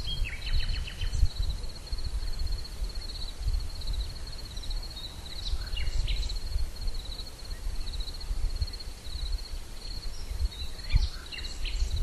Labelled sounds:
Common Nightingale (Luscinia megarhynchos)
- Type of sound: song